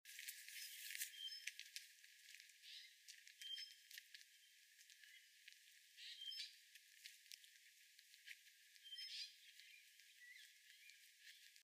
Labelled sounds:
Brown-backed Solitaire (Myadestes occidentalis)
- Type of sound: call
- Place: Santiago, Nuevo León, Mexico
- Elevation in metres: 1500
- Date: 2018-01-17 16:00